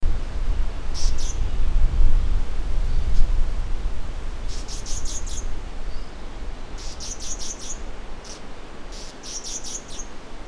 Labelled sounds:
Nelicourvi Weaver (Ploceus nelicourvi)
- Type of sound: call
- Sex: male
- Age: adult
- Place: Amber Mountain National Park, Madagascar
- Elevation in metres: 1100
- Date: 2020-10-20 17:50